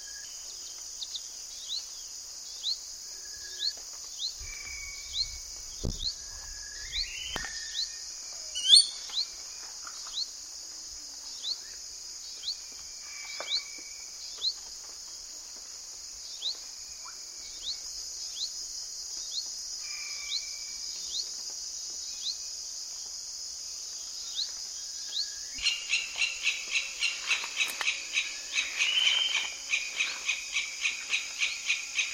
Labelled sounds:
Variable Goshawk (Accipiter hiogaster)